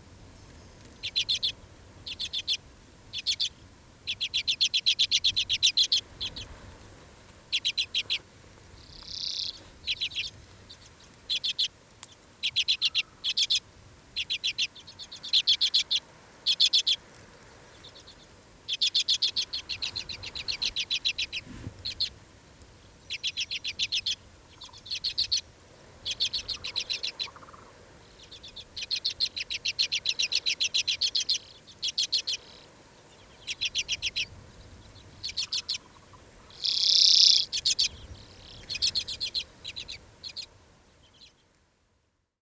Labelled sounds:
Arctic Redpoll (Acanthis hornemanni)